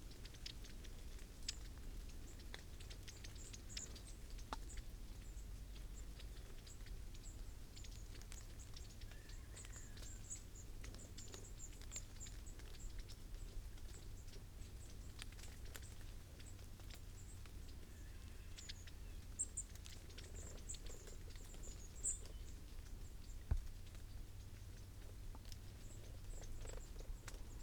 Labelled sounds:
Long-tailed Tit (Aegithalos caudatus)
- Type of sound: call